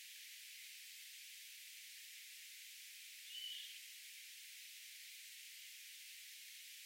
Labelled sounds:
Water Rail (Rallus aquaticus)
- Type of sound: flight call
- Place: Tombeek Kerkstraat (near Overijse), Vlaams-Brabant, Vlaanderen, Belgium
- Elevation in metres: 50
- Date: 2020-09-16 01:30
- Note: Recorded on nocmig